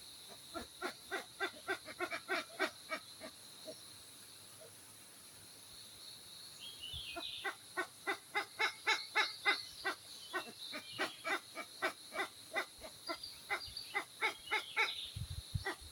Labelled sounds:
Boat-billed Heron (Cochlearius cochlearius)
- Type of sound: song